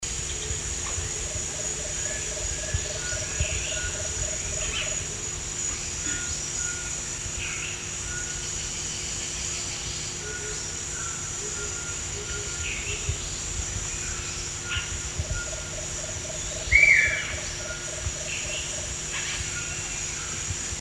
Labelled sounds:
Lemon-throated Barbet (Eubucco richardsoni)
- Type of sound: song
- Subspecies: richardsoni
- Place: Napo: 'Gareno (Guaponi) Lodge', Ecuador
- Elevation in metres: 370
- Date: 2009-02-26
- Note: Humid forest undergrowth